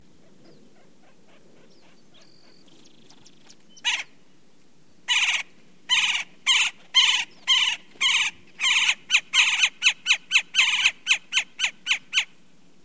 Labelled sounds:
Gila Woodpecker (Melanerpes uropygialis)
- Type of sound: call
- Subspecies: uropygialis
- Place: Bill Williams River NWR, Arizona, United States
- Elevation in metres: 150
- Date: 2013-02-07 09:00
- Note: Pair defending nest saguaro from a third individual. Three call types (note quiet grunting call at the beginning of the cut)